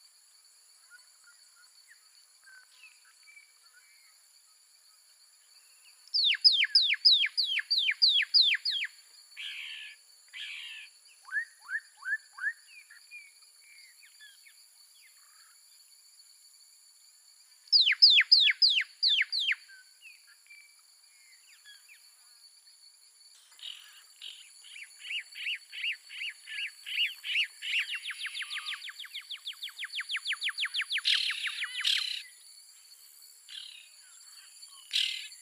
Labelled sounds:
Black-capped Donacobius (Donacobius atricapilla)